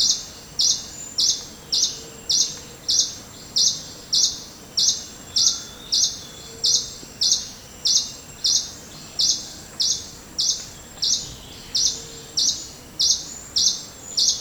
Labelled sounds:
Long-billed Hermit (Phaethornis longirostris)
- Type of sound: song